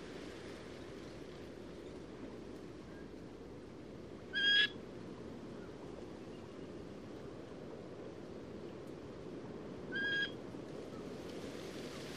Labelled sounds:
Singing Honeyeater (Gavicalis virescens)
- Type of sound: call